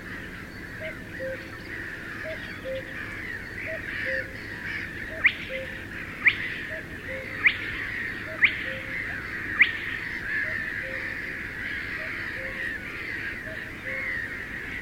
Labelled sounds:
Spotted Crake (Porzana porzana)
- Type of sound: song